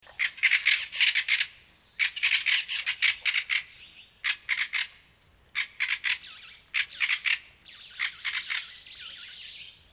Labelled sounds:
Band-backed Wren (Campylorhynchus zonatus)
- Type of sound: song
- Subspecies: brevirostris
- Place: Humedal del Yalare, Esmeraldas, Ecuador
- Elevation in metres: 50
- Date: 2010-07-11 11:00